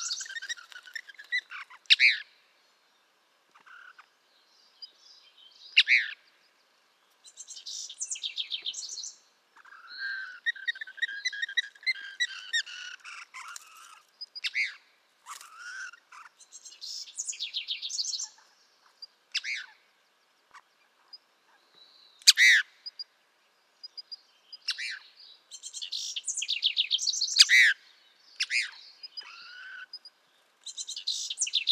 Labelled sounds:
Cassin's Kingbird (Tyrannus vociferans)
- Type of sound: call